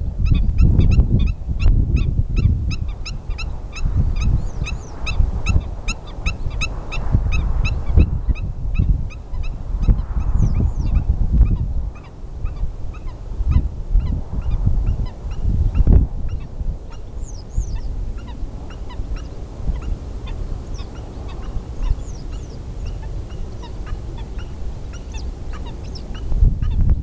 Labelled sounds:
Black-winged Stilt (Himantopus himantopus)